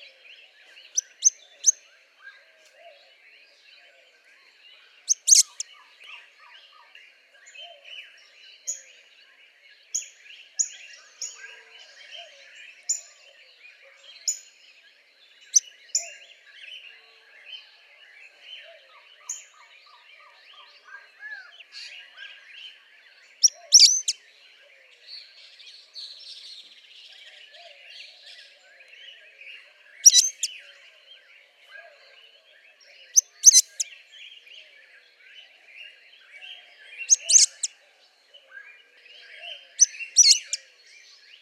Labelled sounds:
Sulphur-bellied Flycatcher (Myiodynastes luteiventris)
- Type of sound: call